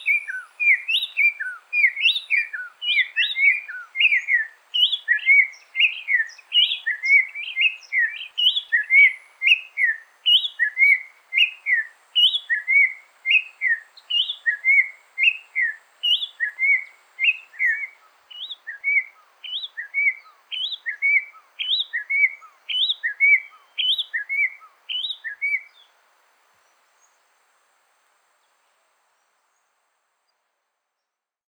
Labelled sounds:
Yellow-tailed Oriole (Icterus mesomelas)
- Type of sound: song